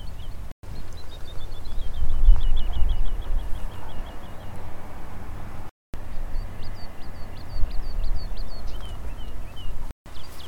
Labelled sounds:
Woodlark (Lullula arborea)
- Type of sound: song